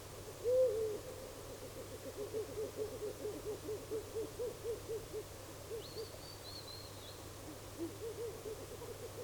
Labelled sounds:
Eurasian Eagle-Owl (Bubo bubo)
- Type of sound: begging call
- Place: Tjele, Viborg Municipality, Central Denmark Region, Denmark
- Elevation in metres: 10
- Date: 2022-03-24 02:30